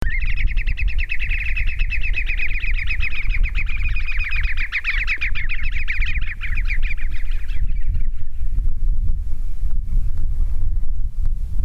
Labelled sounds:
Rufous-bellied Seedsnipe (Attagis gayi)
- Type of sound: song
- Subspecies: latreillii
- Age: adult
- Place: Volcán Chiles, Narino, Colombia
- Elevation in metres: 4300
- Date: 2021-07-25 10:17